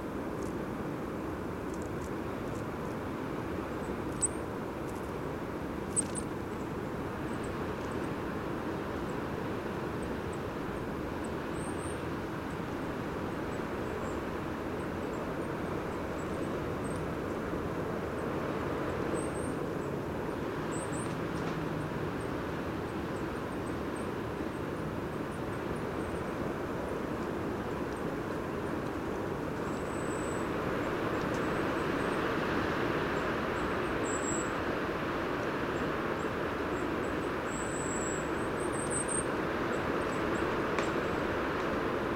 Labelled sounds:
Goldcrest (Regulus regulus)
- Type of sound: call